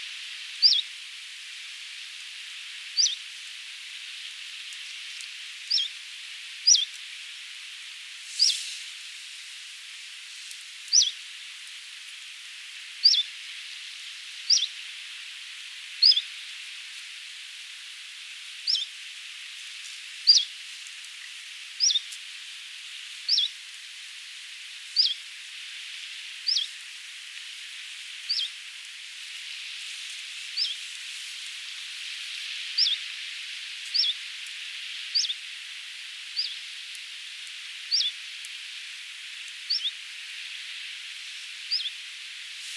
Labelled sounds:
Common Chiffchaff (Phylloscopus collybita)
- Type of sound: call
- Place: Vauvert, Gard, Occitanie, France
- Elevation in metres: 0
- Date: 2017-02-24 17:00